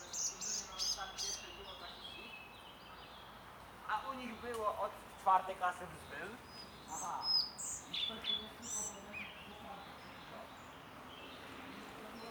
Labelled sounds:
Collared Flycatcher (Ficedula albicollis)
- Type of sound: song